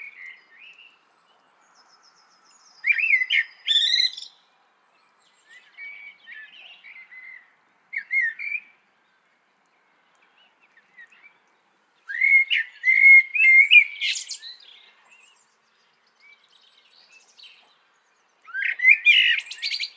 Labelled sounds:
Common Blackbird (Turdus merula)
- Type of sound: song